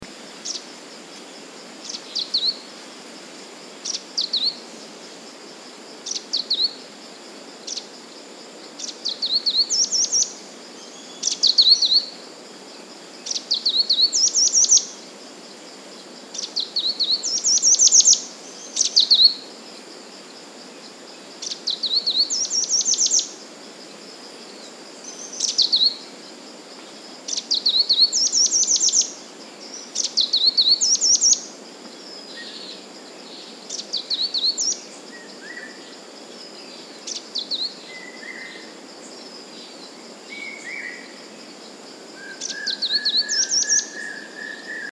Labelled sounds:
Grey-breasted Prinia (Prinia hodgsonii)
- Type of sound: song
- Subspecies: rufula
- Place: Mishmi, nr Chidu (km10-12), Arunachal Pradesh, India
- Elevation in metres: 650
- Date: 2013-04-12 14:24
- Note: The bird was only seen very badly, singing from the top of tall bamboo. Response to playback of XC157914